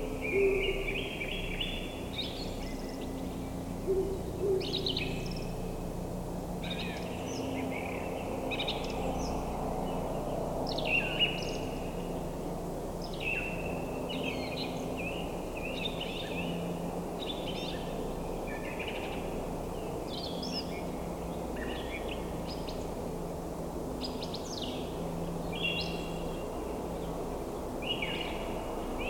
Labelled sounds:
Ural Owl (Strix uralensis)
- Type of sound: song